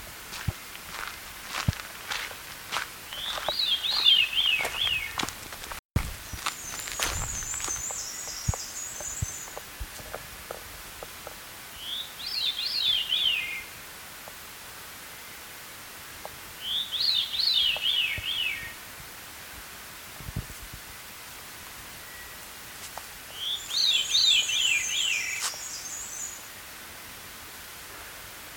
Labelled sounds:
Veery (Catharus fuscescens)
- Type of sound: song